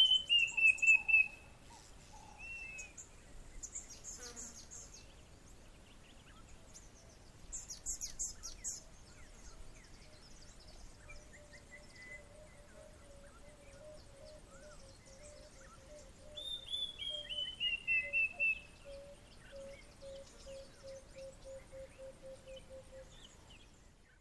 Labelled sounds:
Spotted Palm Thrush (Cichladusa guttata)
- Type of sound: song